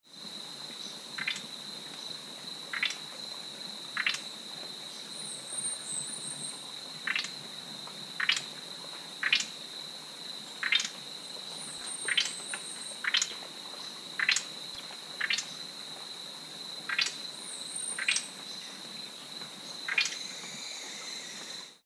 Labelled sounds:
Grey-breasted Wood Wren (Henicorhina leucophrys)
- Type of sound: call
- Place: RNA Arrierito Antioqueño, Anorí, Antioquia, Colombia
- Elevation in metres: 1800
- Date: 2017-01-24 06:47